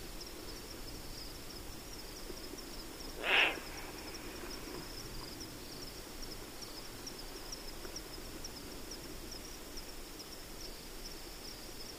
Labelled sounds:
Pharaoh Eagle-Owl (Bubo ascalaphus)
- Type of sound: call